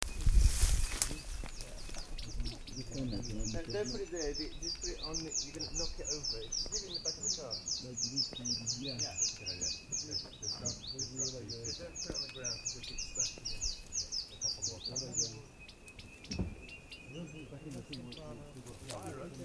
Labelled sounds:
Yellow-crowned Whitestart (Myioborus flavivertex)
- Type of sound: song
- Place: RNA El Dorado, Sierra de Santa Marta, Magdalena, Colombia
- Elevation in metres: 2200